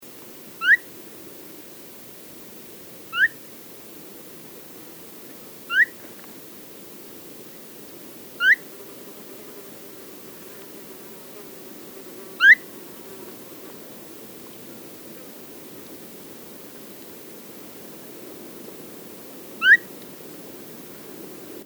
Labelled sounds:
Phainopepla (Phainopepla nitens)
- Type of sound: call
- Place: Arrowhead Spring, Mojave National Reserve, United States
- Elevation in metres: 1300
- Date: 2018-03-05 10:30